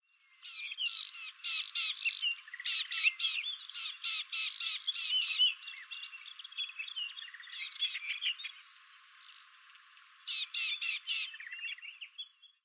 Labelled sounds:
Rattling Cisticola (Cisticola chiniana)
- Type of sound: call
- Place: Mangaung (near Soutpan), Motheo, Free State, South Africa
- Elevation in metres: 1300
- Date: 2020-12-14 07:00